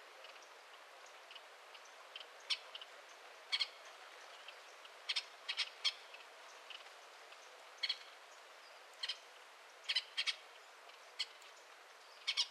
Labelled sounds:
Hooded Oriole (Icterus cucullatus)
- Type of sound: call